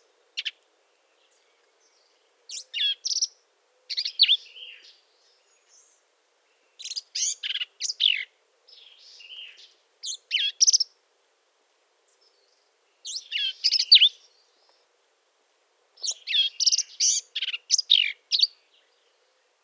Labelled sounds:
Black-capped Vireo (Vireo atricapilla)
- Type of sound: song